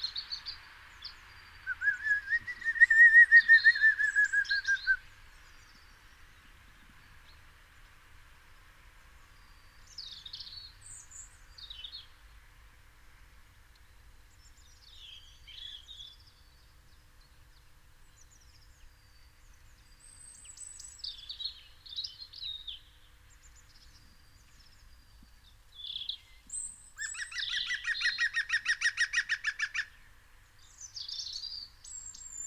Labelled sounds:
European Green Woodpecker (Picus viridis)
- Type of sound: song